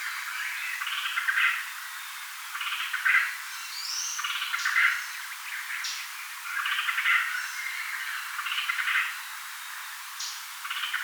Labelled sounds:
Little Greenbul (Eurillas virens)
- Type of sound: call